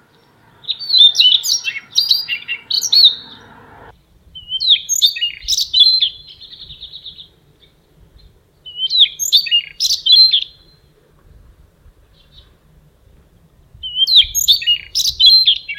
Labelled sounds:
Siberian Rubythroat (Calliope calliope)
- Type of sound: song